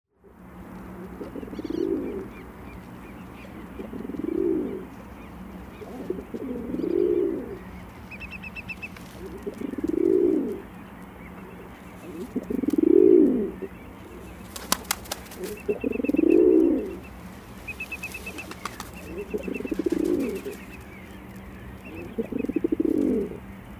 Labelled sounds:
Rock Dove (Columba livia)
- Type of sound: song
- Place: J Street Marina, Chula Vista, San Diego Co, California, United States
- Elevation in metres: 0
- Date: 2019-07-18 07:03